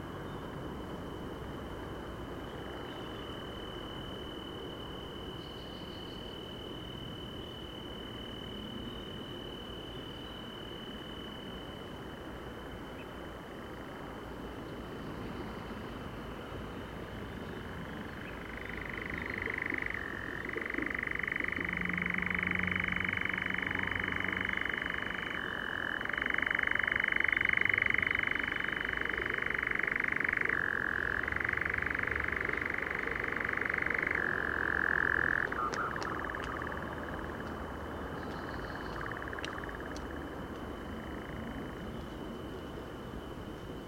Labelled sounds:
European Nightjar (Caprimulgus europaeus)